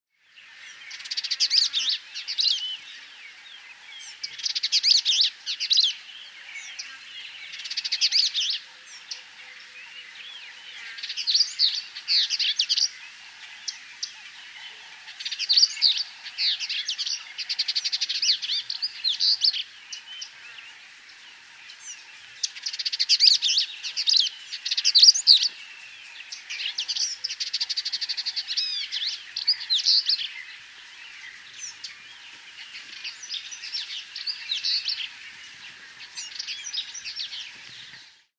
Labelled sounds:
Dusky Indigobird (Vidua funerea)
- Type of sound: song
- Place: Punda Maria area, Kruger National Park, Limpopo, South Africa
- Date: 2013-02-07 07:00